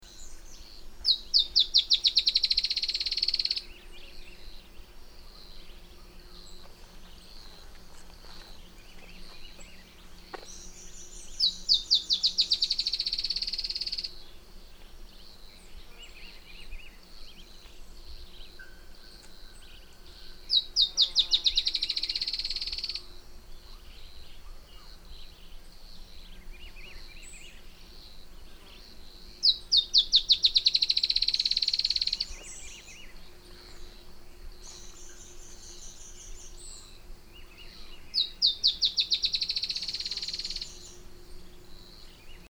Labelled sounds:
Dusky-tailed Antbird (Drymophila malura)
- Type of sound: song
- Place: Intervales State Park, São Paulo, Brazil
- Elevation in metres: 850
- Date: 2015-12-09 08:30